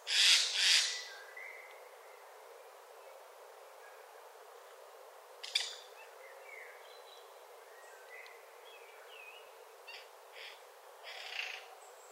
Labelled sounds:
Eurasian Jay (Garrulus glandarius)